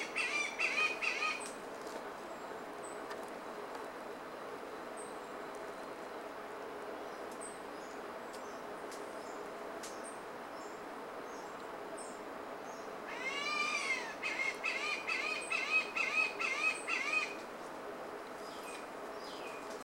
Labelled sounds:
White-tailed Hawk (Geranoaetus albicaudatus)
- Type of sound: call